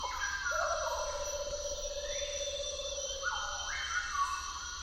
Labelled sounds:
Marbled Frogmouth (Podargus ocellatus)
- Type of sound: song
- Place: Kota Waisai, Kabupaten Raja Ampat, Papua Barat, Indonesia
- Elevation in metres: 30
- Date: 2017-09-05 05:00